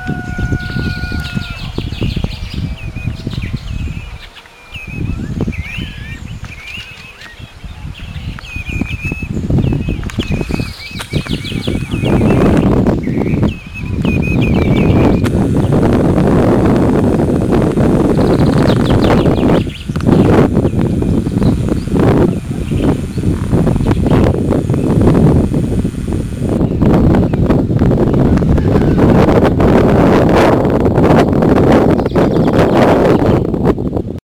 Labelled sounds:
Common Redshank (Tringa totanus)